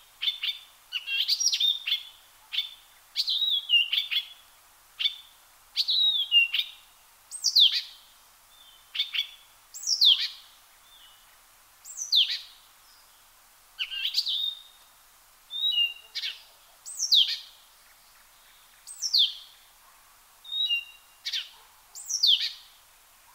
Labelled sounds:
Blyth's Reed Warbler (Acrocephalus dumetorum)